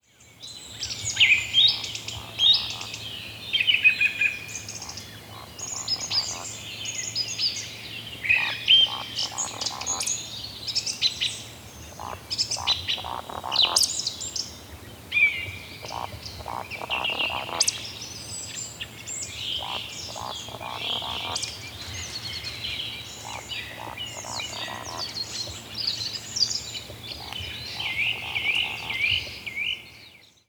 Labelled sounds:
Eurasian Woodcock (Scolopax rusticola)
- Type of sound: song
- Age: adult
- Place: Naturpark Stromberg-Heuchelberg, Baden-Württemberg, Germany
- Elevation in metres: 300
- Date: 2020-05-21 21:40
- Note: Flying east to west. High-pass filter 75 Hz 48 dB, Volume +10 dB